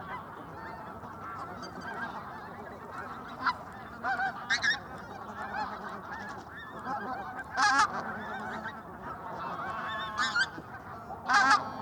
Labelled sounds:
Pink-footed Goose (Anser brachyrhynchus)
- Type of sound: call